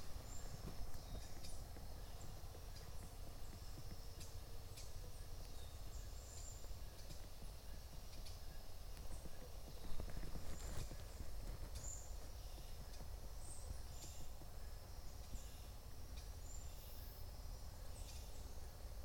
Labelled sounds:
Golden-hooded Tanager (Stilpnia larvata)
- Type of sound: call